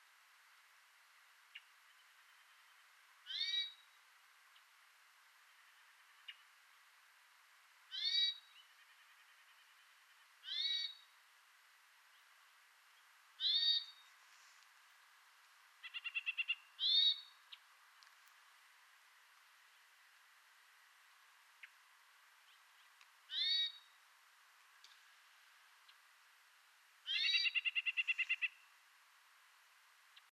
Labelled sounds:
Hermit Thrush (Catharus guttatus)